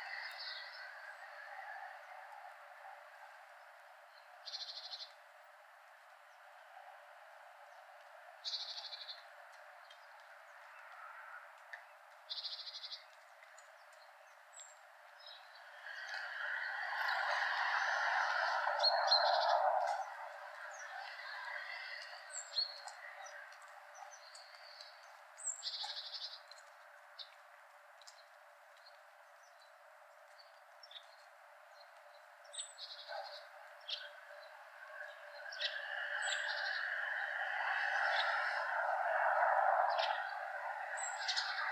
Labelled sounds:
Eurasian Tree Sparrow (Passer montanus)